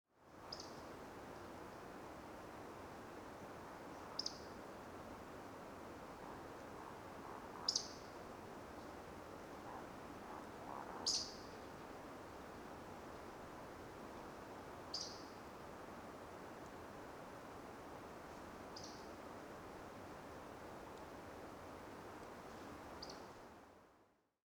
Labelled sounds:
Eurasian Woodcock (Scolopax rusticola)
- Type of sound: song
- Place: Kolochava, Mizhhirs'kyi district, Zakarpattia Oblast, Ukraine
- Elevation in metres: 1300
- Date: 2023-05-12 04:40
- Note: ls12 + esm aom5024